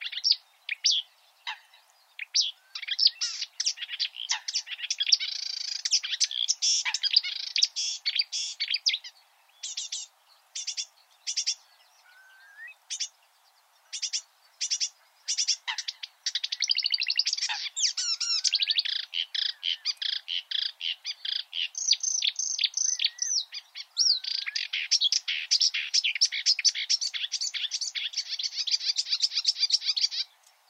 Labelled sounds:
Marsh Warbler (Acrocephalus palustris)
- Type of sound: song